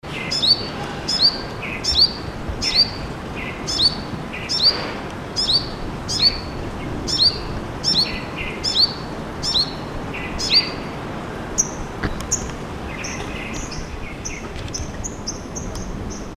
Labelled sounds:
Olive-backed Sunbird (Cinnyris jugularis)
- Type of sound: song
- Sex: male
- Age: adult
- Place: Sian Tuan Ave, Hong Kong Park residential estate, Singapore
- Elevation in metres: 20
- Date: 2019-10-26 10:00